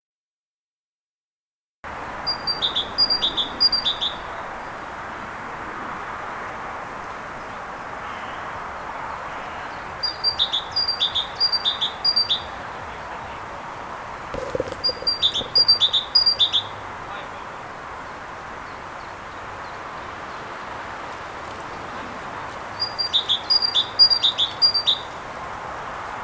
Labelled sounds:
Great Tit (Parus major)
- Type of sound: call
- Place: eBird hotspot: Amagerfælled--Grønjordssøen, Copenhagen, Denmark
- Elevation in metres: 0
- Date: 2022-04-22 14:30